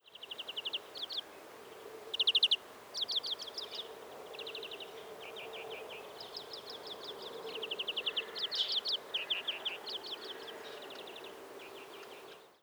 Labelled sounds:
European Greenfinch (Chloris chloris)
- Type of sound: song
- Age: adult
- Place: Tartu, Tartu City, Tartu maakond, Estonia
- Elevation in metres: 70
- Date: 2021-03-09 10:00
- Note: A short flight song. HPF applied